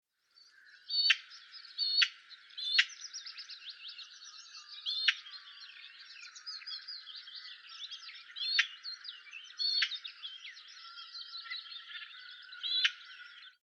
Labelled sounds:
Eurasian Magpie (Pica pica)
- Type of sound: call
- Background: (Achtergrond: Fitis)
- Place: Zwinbosjes, Knokke-Heist, West-Vlaanderen, Belgium
- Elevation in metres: 0
- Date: 2007-04-21 08:00